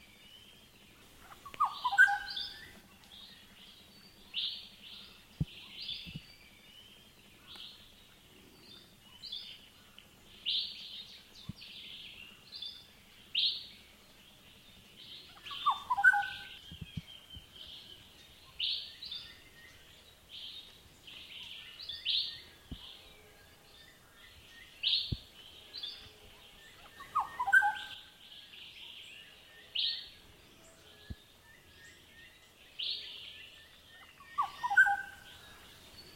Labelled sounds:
Black-headed Oriole (Oriolus larvatus)
- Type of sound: call
- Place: Kirkwood, Western District, Eastern Cape, South Africa
- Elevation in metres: 200
- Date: 2016-05-14 10:30
- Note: Bird seen calling from the top of a tree in a forest